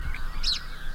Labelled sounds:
Richard's Pipit (Anthus richardi)
- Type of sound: call
- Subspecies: longipennis
- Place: Bayankhongor, Mongolia
- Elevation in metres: 1200
- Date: 2016-06-02 16:00